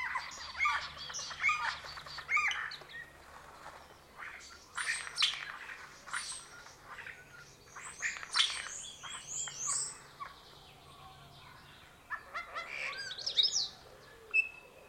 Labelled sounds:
Common Starling (Sturnus vulgaris)
- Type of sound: song